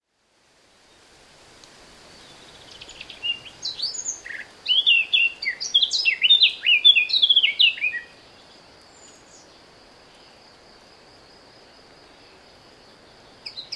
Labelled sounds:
Eurasian Blackcap (Sylvia atricapilla)
- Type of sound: song
- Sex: male
- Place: Béruges, Vienne, Nouvelle-Aquitaine, France
- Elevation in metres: 140
- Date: 2019-05-12 16:30